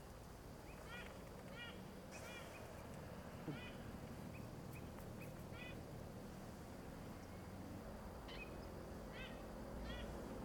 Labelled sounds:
Black-vented Oriole (Icterus wagleri)
- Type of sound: call
- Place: Joya Grande, San Antonio de Oriente, Departamento de Francisco Morazán, Honduras
- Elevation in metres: 1200
- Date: 2016-12-29 12:10